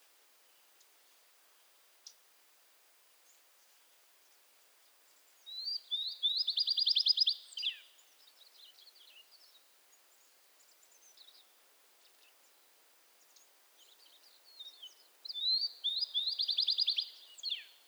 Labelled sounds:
Thick-billed Fox Sparrow (Passerella megarhyncha)
- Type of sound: song